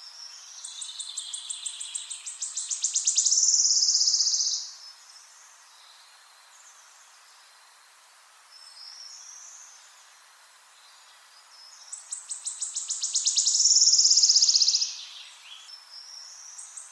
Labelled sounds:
Wood Warbler (Phylloscopus sibilatrix)